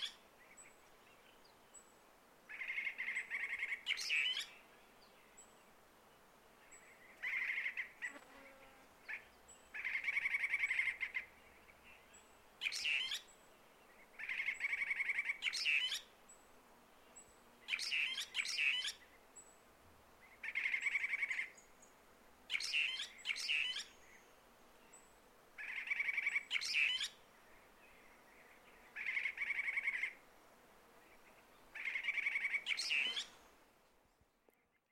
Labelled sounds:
Reunion Bulbul (Hypsipetes borbonicus)
- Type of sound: song